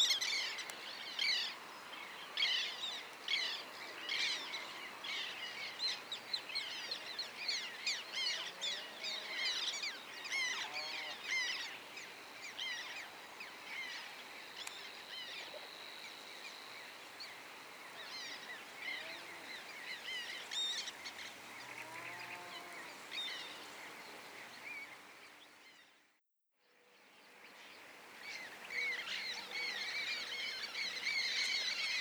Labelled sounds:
Black Tern (Chlidonias niger)